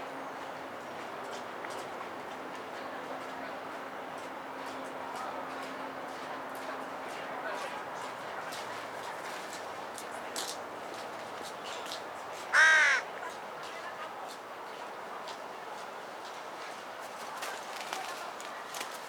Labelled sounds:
Carrion Crow (Corvus corone)
- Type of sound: call